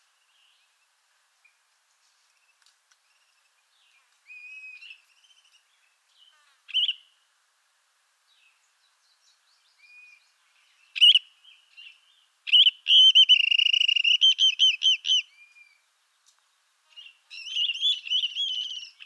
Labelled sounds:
Dusky-capped Flycatcher (Myiarchus tuberculifer)
- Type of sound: call